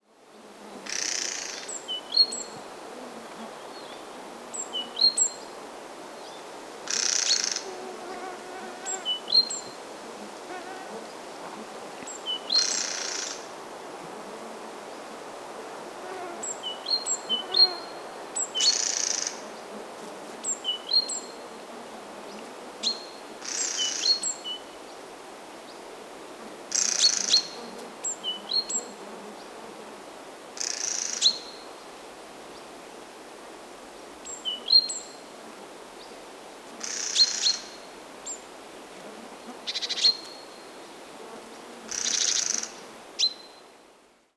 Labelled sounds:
Mistle Thrush (Turdus viscivorus)
- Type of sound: alarm call
- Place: Latvakangas, Vaala, Kainuu, Finland
- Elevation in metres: 130
- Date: 2021-07-12 07:40